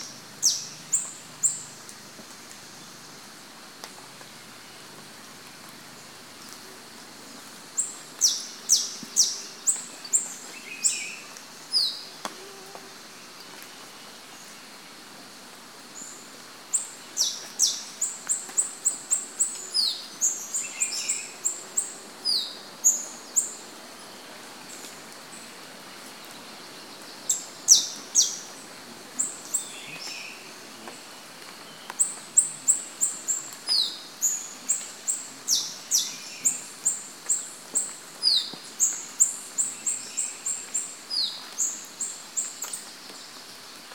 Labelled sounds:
Scaly-breasted Hummingbird (Phaeochroa cuvierii)
- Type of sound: song
- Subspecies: maculicauda
- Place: Wilson Botanical Garden, Las Cruces, Puntaneras, Costa Rica
- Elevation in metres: 1200
- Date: 2019-07-25 07:00
- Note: Same bird as in XC490017 and XC490016 (but note date attached to those recordings, 26 July, is INCORRECT). Initially perched, c. 5–6 m above ground, in a relatively leafless tree, then in dashing flight (still singing) around a ginger plant